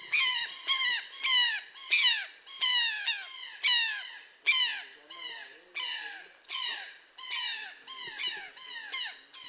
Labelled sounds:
Brown Jay (Psilorhinus morio)
- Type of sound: call
- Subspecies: morio
- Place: Minatitlán, Veracruz, Mexico
- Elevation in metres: 10
- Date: 2021-01-20 11:00